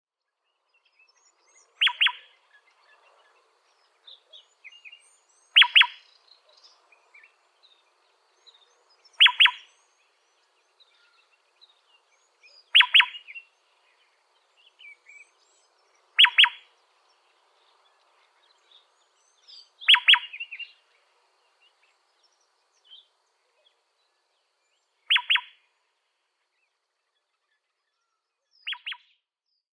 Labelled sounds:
Crimson-breasted Shrike (Laniarius atrococcineus)
- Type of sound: call
- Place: City of Matlosana (near Klerksdorp), Southern DC, North West, South Africa
- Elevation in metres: 1400
- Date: 2022-04-03 08:30